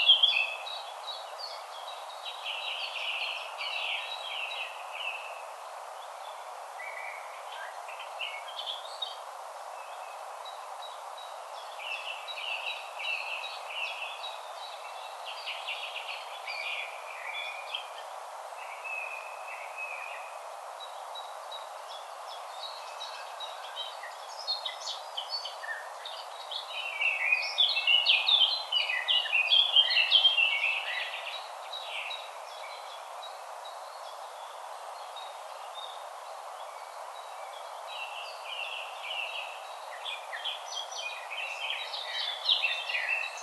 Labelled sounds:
Eurasian Blackcap (Sylvia atricapilla)
- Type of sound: song